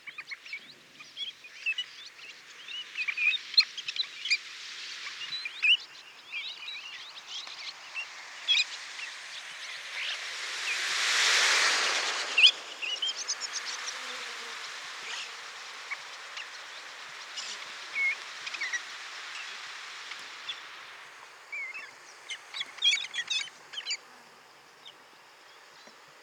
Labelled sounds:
Pallas's Sandgrouse (Syrrhaptes paradoxus)
- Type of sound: flight call
- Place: Zavkhan, Uvs, Mongolia
- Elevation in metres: 1100
- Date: 2022-09-05 18:30